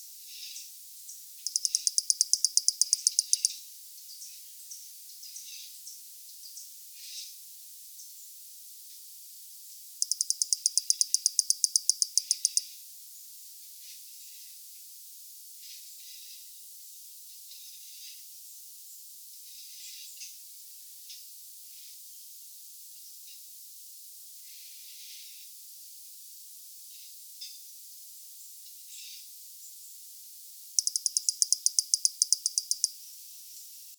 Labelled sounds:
White-eared Hummingbird (Basilinna leucotis)
- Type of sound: song
- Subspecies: leucotis
- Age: adult
- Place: Milpa Alta (near Ciudad de México), Ciudad de México, Mexico
- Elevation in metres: 2800
- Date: 2020-08-09 07:00
- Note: Mic parabòlico MA1Len 13" en TASCAM DR-40X